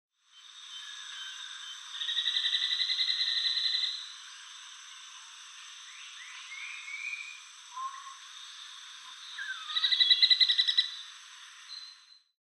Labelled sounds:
Buff-necked Woodpecker (Meiglyptes tukki)
- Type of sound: call
- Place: Kuala Terenggan area. Taman Negara, Pahang, Malaysia
- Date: 2014-06-03 14:00